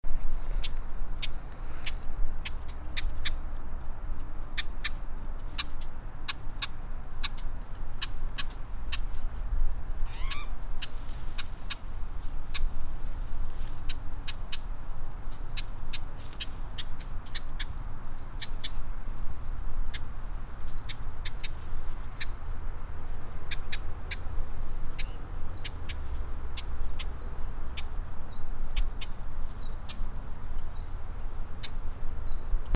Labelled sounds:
Marsh Wren (Cistothorus palustris)